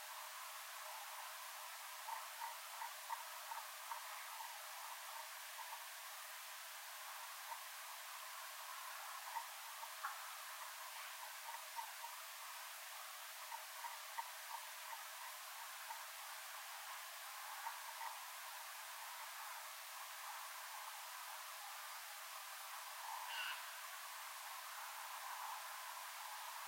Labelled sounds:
Eurasian Jay (Garrulus glandarius)
- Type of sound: call